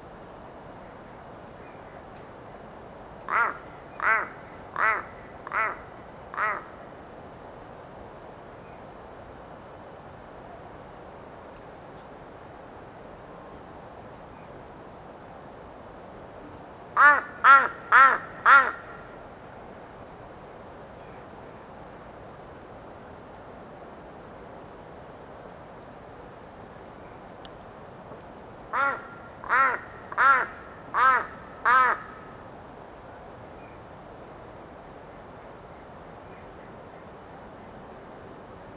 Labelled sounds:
Large-billed Crow (Corvus macrorhynchos)
- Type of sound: call